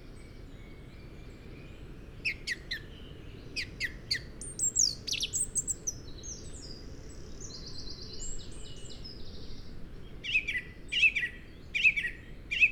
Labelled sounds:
Song Thrush (Turdus philomelos)
- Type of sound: song